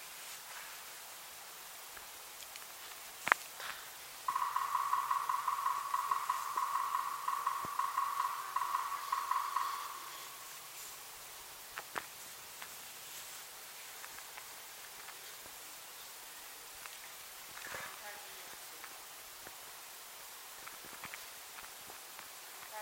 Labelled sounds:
Yellow-bellied Sapsucker (Sphyrapicus varius)
- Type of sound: drumming